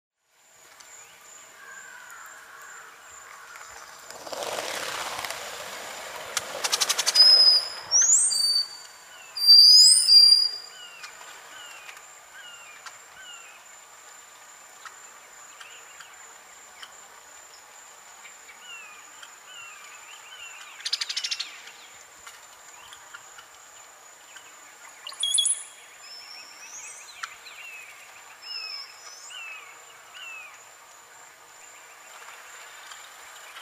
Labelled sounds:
Brown-headed Cowbird (Molothrus ater)
- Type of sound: call, flight call
- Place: Flamingo, Everglades National Park, Florida, United States
- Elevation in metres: 0
- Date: 2014-05-23 08:10
- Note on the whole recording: Red-shouldered Hawk flew over Cowbirds on lawn, they flew into tree, then scattered, much of the calling in flight